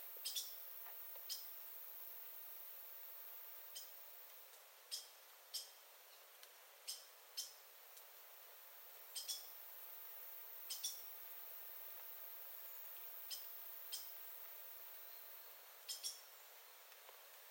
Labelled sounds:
Blue-black Grosbeak (Cyanoloxia cyanoides)
- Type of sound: call
- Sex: male
- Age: adult
- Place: Centenario Fragment (Restricted), Panama
- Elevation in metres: 180
- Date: 2021-03-26 11:00
- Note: Calls from a male about a meter off the ground and 3 meters from me from within a tangle